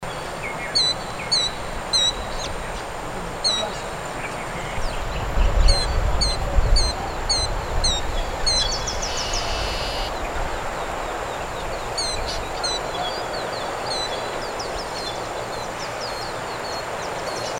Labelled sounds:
Killdeer (Charadrius vociferus)
- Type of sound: call
- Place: Playa Larga, Matanzas, Cuba
- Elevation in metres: 1
- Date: 2012-04-03